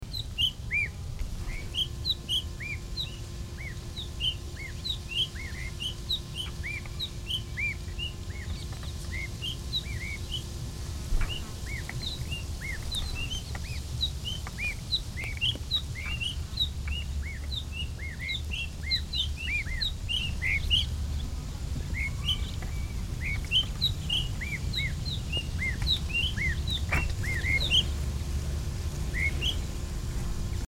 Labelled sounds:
Rufous-necked Laughingthrush (Pterorhinus ruficollis)
- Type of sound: call
- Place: Dibru-Saikhowa NP, Assam, India
- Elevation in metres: 200
- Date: 2012-04-15 09:45
- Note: Natural calls from 1-2 birds in a group of 4-5. In elephant grass with scattered trees and bushes